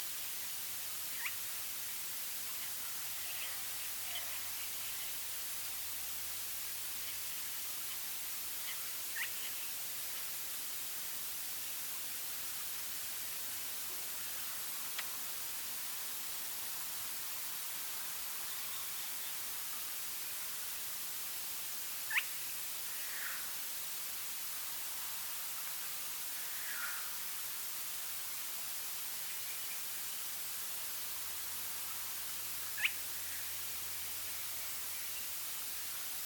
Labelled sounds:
Spotted Crake (Porzana porzana)
- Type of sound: call, flight call, nocturnal flight call
- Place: Kekerdom, Ubbergen, Gelderland, Netherlands
- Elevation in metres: 20
- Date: 2020-04-17 00:56